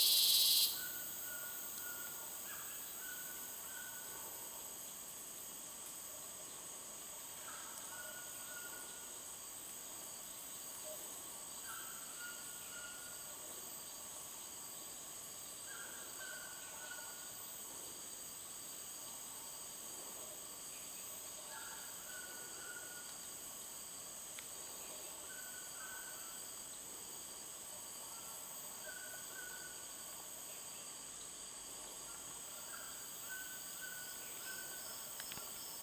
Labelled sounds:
White-throated Toucan (Ramphastos tucanus)
- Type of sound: song